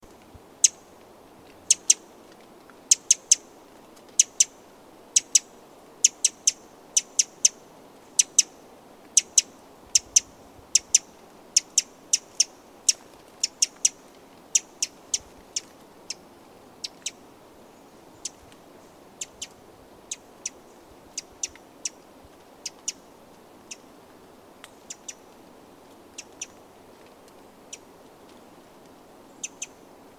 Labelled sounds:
Pacific Wren (Troglodytes pacificus)
- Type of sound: alarm call
- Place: Olympia, Thurston County, Washington, United States
- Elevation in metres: 50
- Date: 2014-10-31 16:30